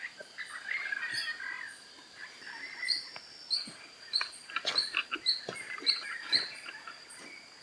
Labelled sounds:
Short-tailed Pygmy Tyrant (Myiornis ecaudatus)
- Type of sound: call
- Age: adult
- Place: Sinop, Cascalheiras - Mato Grosso, Brazil
- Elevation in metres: 340
- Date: 2022-09-18 6:37
- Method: in the hand